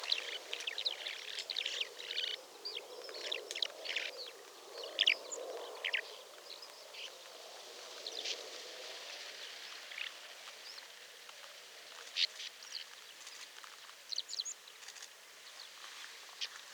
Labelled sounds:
Eurasian Skylark (Alauda arvensis)
- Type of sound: aberrant, flight call
- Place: Arrondissement d'Arles (near Saint-Martin-de-Crau), Bouches-du-Rhone, Provence-Alpes-Côte d'Azur, France
- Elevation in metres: 20
- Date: 2022-11-13 09:00